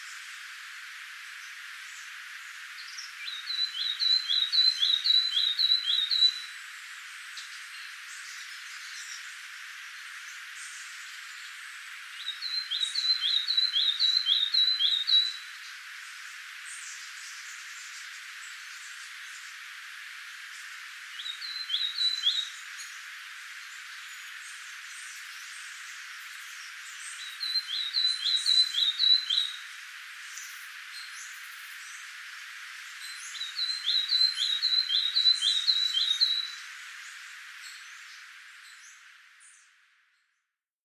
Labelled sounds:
Olivaceous Greenlet (Hylophilus olivaceus)
- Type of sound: song